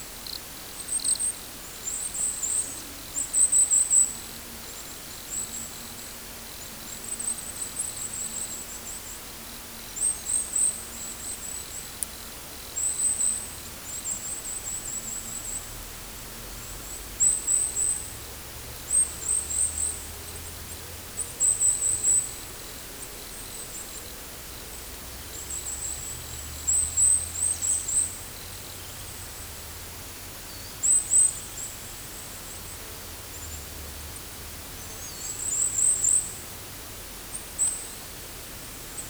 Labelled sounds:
Wood Cricket (Nemobius sylvestris)
- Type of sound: calling song